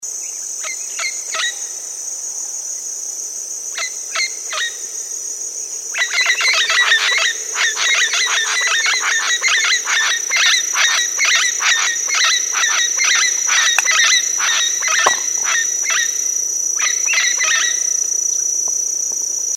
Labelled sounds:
Red-tailed Amazon (Amazona brasiliensis)
- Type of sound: flight call
- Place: Ilha Comprida, SP, Brazil
- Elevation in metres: 5
- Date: 2005-05-21 11:00